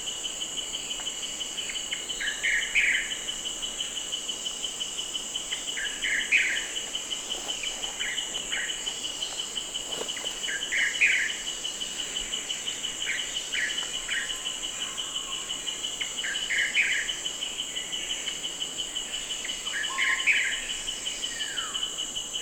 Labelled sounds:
Yellow-bearded Greenbul (Criniger olivaceus)
- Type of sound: song